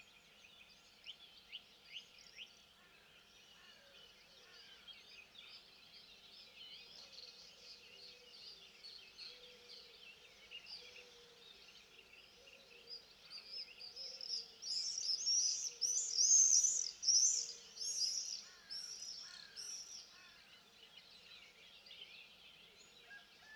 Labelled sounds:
Common Swift (Apus apus)
- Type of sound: flight call